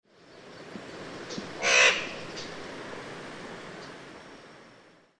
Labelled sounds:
Masked Shining Parrot (Prosopeia personata)
- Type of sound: call
- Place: FEA Tower Trail, Colo y Suva, Viti Levu, Fiji
- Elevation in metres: 280
- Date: 2012-06-23 12:09
- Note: Example of a single call.Recording equipment: Telinga pro 7 stereo dat mic, sound devices 702